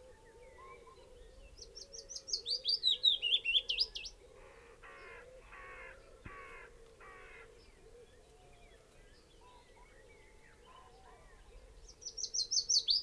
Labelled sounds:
Willow Warbler (Phylloscopus trochilus)
- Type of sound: song